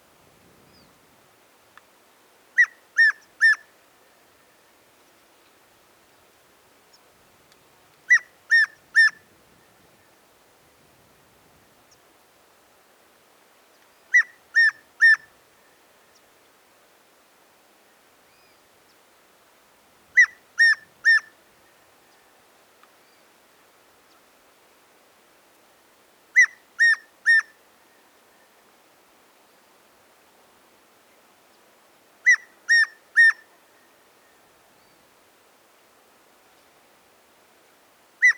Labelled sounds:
Tawny Antpitta (Grallaria quitensis)
- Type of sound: song